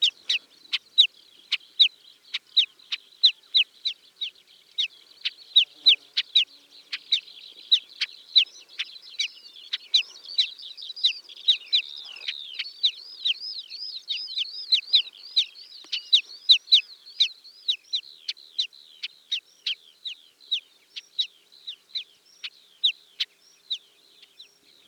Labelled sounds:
Isabelline Wheatear (Oenanthe isabellina)
- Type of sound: call
- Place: Selenga river delta, Buryatiya Republits, Russian Federation
- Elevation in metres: 460
- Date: 2019-06-23 05:00